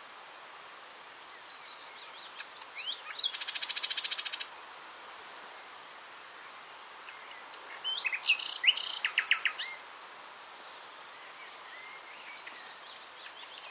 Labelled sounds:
Common Nightingale (Luscinia megarhynchos)
- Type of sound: song